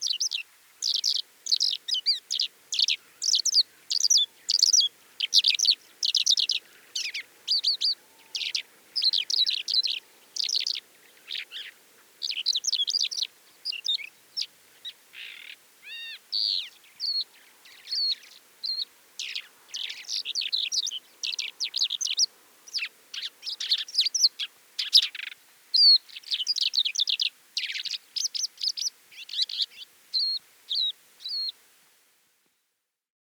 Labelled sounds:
Asian Short-toed Lark (Alaudala cheleensis)
- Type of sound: song